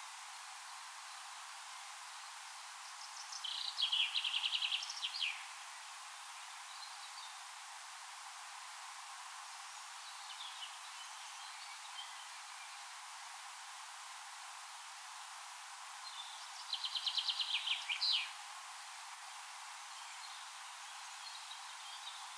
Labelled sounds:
Common Chaffinch (Fringilla coelebs)
- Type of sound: song